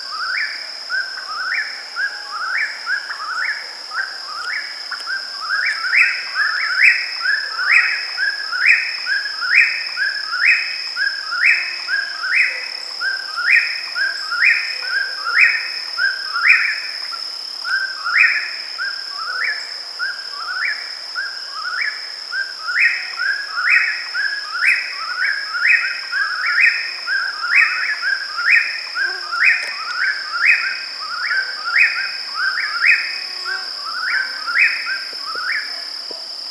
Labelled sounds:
Eastern Whip-poor-will (Antrostomus vociferus)